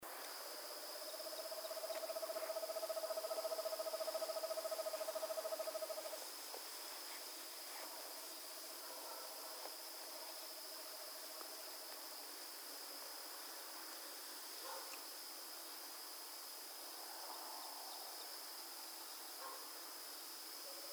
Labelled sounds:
Long-tufted Screech Owl (Megascops sanctaecatarinae)
- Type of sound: song
- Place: Sao Francisco de Paula, ca 15km SW, Rio Grande do Sul, Brazil
- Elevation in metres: 450
- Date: 2006-11-07 20:40
- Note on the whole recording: Response to playback (one of two, the other not audible) . About 4m up in understory of group of trees along bank of road amid pastures. Yellow-eyed, gray plumage